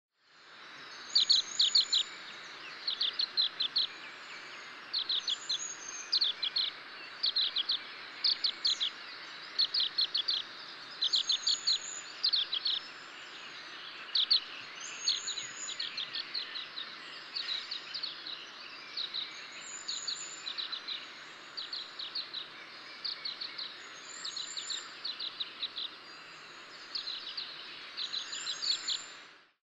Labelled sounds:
Black-capped White-eye (Zosterops atricapilla)
- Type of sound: call
- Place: Mount Kinabalu lower slopes, Sabah, Borneo, Malaysia
- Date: 2017-02-04 06:30